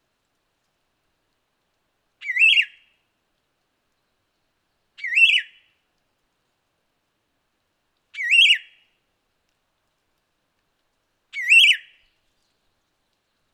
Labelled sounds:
Variegated Laughingthrush (Trochalopteron variegatum)
- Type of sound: song